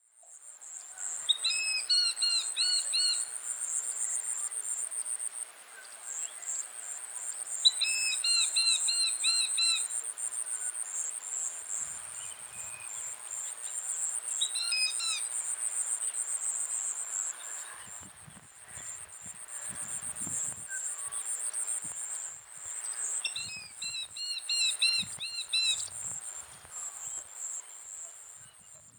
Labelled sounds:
Little Grebe (Tachybaptus ruficollis)
- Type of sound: alarm call
- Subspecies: albescens
- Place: That Luang (south), Vientiane Prefecture, Laos
- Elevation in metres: 170
- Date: 2021-06-14 06:50